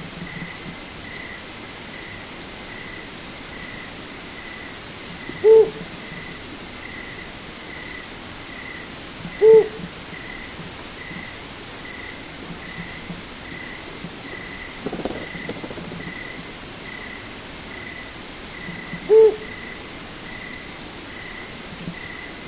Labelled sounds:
Flammulated Owl (Psiloscops flammeolus)
- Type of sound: call